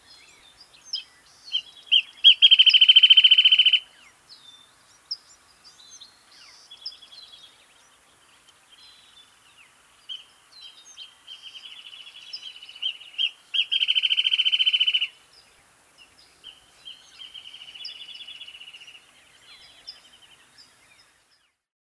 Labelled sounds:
Wrentit (Chamaea fasciata)
- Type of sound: song